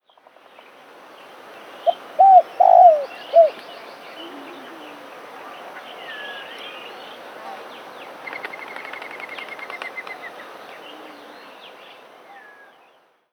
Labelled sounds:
Spotted Dove (Spilopelia chinensis)
- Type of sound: song, wing beats
- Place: Nam Kham Nature Reserve, Chiang Saen District, Chiang Rai, Thailand
- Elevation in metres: 360
- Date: 2023-03-04 11:46